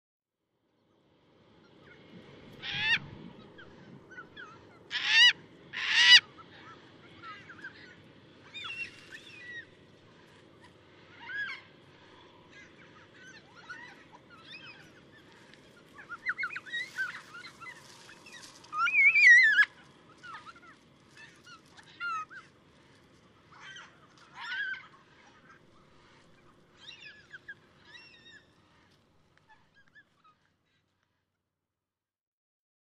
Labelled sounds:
Carnaby's Black Cockatoo (Zanda latirostris)
- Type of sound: call, calls
- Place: Brand Highway, Red Gully, Western Australia, Australia
- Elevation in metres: 110
- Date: 2012-05-09 12:22
- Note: Natural vocalisation. Same birds as XC 107823. Flock of about 200 birds foraging on both sides of the road, some in trees, some on ground.Recording equipment: Telinga Pro 7 Dat Mic, Sound Devices 702